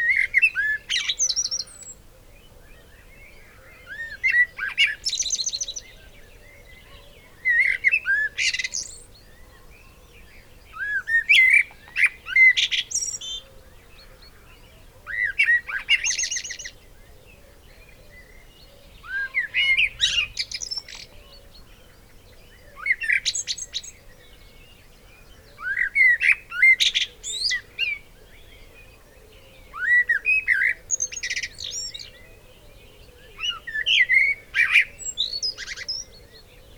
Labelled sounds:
Common Blackbird (Turdus merula)